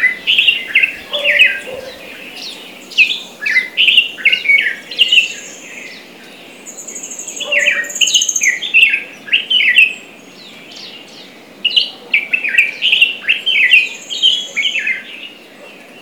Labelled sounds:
Red-whiskered Bulbul (Pycnonotus jocosus)
- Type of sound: song